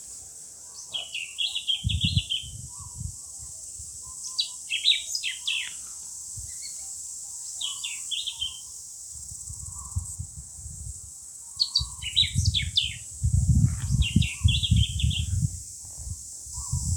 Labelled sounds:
Lemon-bellied Flyrobin (Microeca flavigaster)
- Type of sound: song